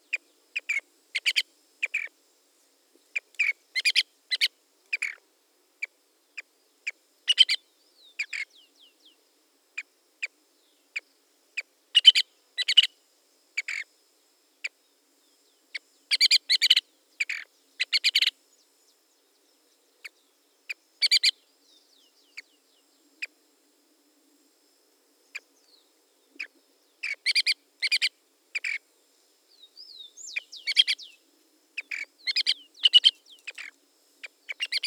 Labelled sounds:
Russet-crowned Crake (Rufirallus viridis)
- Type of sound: call